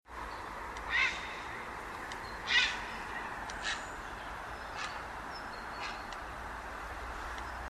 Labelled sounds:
Grey Heron (Ardea cinerea)
- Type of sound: flight call
- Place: Genneper Parken, Eindhoven, Noord-Brabant, Netherlands
- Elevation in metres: 20
- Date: 2018-09-15 09:41